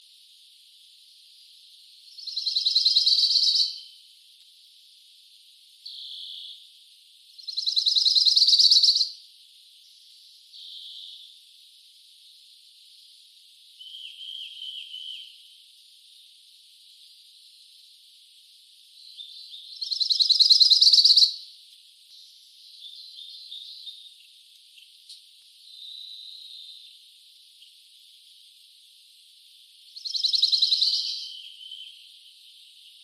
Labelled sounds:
Colima Warbler (Leiothlypis crissalis)
- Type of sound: song
- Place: Pinnacles Trail, Big Bend NP, Brewster Co. TX, United States
- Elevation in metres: 1600
- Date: 2002-05-07 09:30